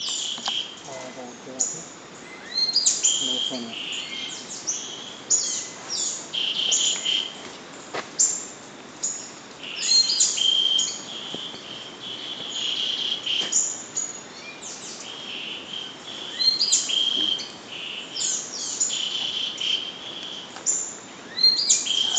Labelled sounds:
Scale-crested Pygmy Tyrant (Lophotriccus pileatus)
- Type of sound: song
- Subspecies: squamaecrista
- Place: Santa María, Boyacá, Colombia
- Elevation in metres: 1000
- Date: 2016-04-29 10:30
- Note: Grabado durante una pajareada con Sergio Chaparro y Neil Díaz. En el pie de monte llanero Colombiano